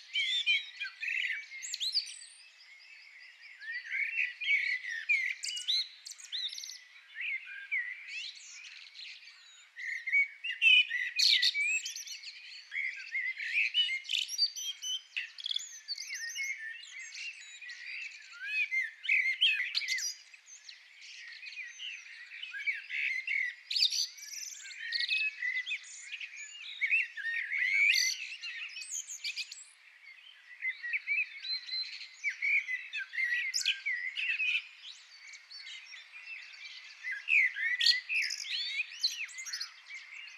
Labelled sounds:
Common Blackbird (Turdus merula)